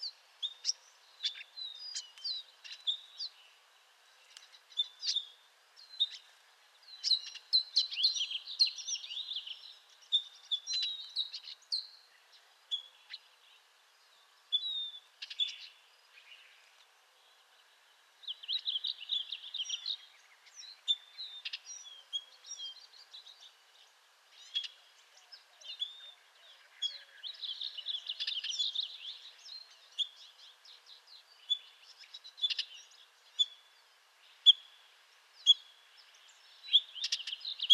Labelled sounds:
Abert's Towhee (Melozone aberti)